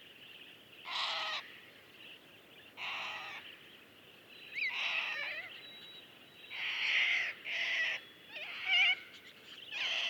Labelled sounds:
Little Corella (Cacatua sanguinea)
- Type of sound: call